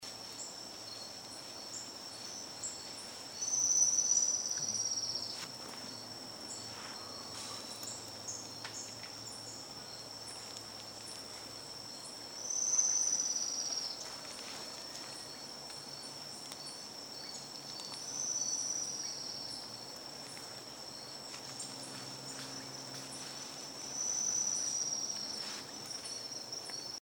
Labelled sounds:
Ornate Stipplethroat (Epinecrophylla ornata)
- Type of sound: song
- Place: Brisas, Colombia
- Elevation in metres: 1400
- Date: 2021-11-02 17:30